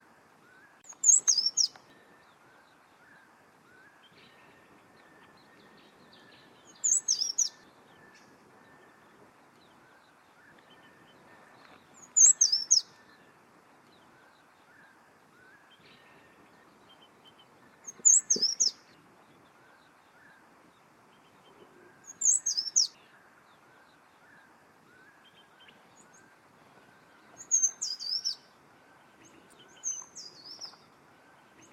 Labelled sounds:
Fairy Flycatcher (Stenostira scita)
- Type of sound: song
- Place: Aberdeen Plain, Western District, Eastern Cape, South Africa
- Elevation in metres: 700
- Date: 2017-09-14 09:00